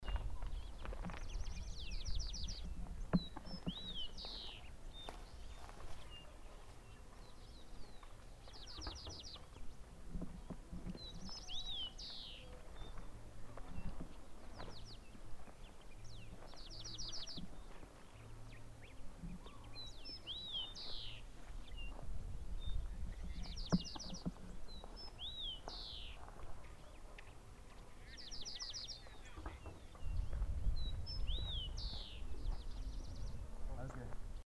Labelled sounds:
Band-tailed Seedeater (Catamenia analis)
- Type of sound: song
- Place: Rio Seco, Yavi, Jujuy, Argentina
- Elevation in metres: 3500
- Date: 2012-02-14 13:54